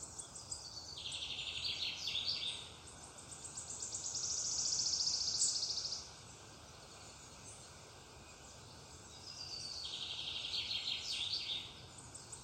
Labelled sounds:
Wood Warbler (Phylloscopus sibilatrix)
- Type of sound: song